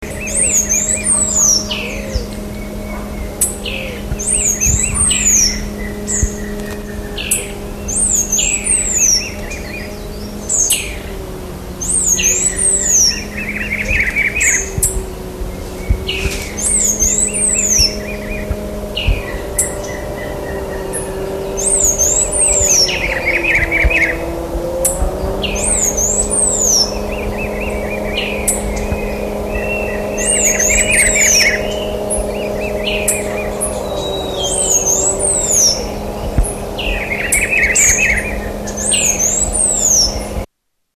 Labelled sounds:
Half-collared Sparrow (Arremon semitorquatus)
- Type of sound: call
- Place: Distrito São Luis, Londrina, Paraná, Brazil
- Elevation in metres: 560
- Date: 2009-08-04 8:32
- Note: I was on the field with Eduardo Patrial when he heard the A. semitorquatus. I was carrying my voice recorder so I made a record too, but all credits of the discover are to Eduardo Patrial